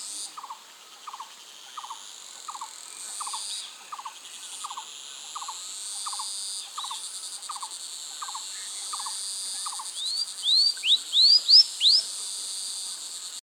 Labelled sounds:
Scarlet Minivet (Pericrocotus speciosus)